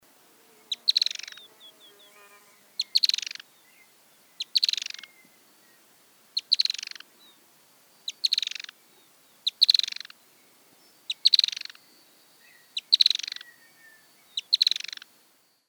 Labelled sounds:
Firewood-gatherer (Anumbius annumbi)
- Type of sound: song
- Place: Parque Nacional Serra da Canastra, São Roque de Minas, MG, Brazil
- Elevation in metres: 1350
- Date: 2002-10-30 11:38
- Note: Cerrado. After playback